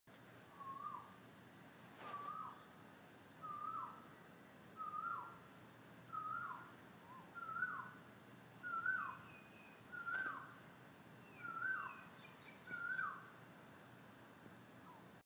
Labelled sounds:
Asian Koel (Eudynamys scolopaceus)
- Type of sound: call
- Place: Koh Lanta island, Thailand
- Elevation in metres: 10
- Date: 2016-02-10 09:00
- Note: Please help to identify this bird. It was not seen at all. Location -- near the beach, on a clear day